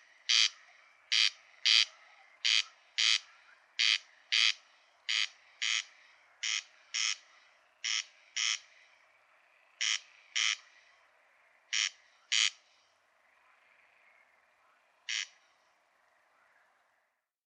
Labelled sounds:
Corn Crake (Crex crex)
- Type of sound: song